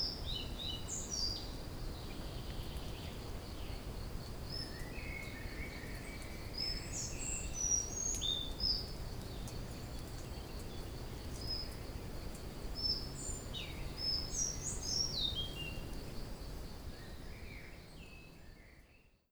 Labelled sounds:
Collared Flycatcher (Ficedula albicollis)